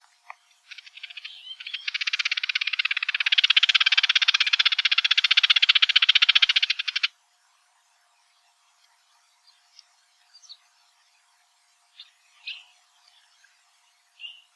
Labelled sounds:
Socotra Warbler (Incana incana)
- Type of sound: alarm call, call
- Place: Wadi Mahaarf, Socotra, Hadhramaut Governorate, Yemen
- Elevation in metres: 150
- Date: 2000-02-28 09:30
- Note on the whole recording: Call seemed to be in reaction to me, so maybe an alarm call, though there were long pauses between bouts (second bout at 0:45, third at 1:07). Processed in Audacity (noise reduce, high-pass filter, normalise, amplify)